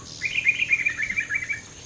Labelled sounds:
Yellow-vented Bulbul (Pycnonotus goiavier)
- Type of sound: flight call
- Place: Kecamatan Selat, Kabupaten Kapuas, Kalimantan Tengah, Indonesia
- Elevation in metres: 0
- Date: 2015-04-12 08:00